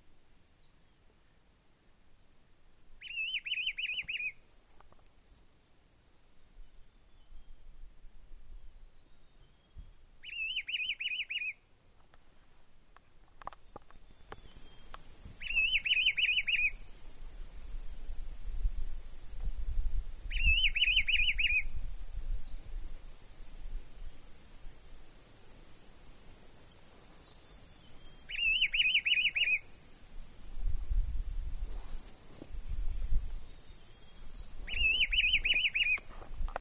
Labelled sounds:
Bar-winged Wren-Babbler (Spelaeornis troglodytoides)
- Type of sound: song